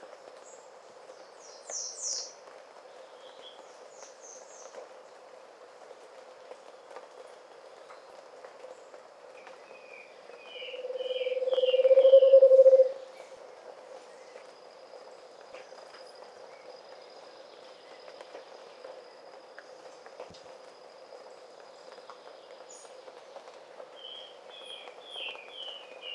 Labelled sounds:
Scaled Antpitta (Grallaria guatimalensis)
- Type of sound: song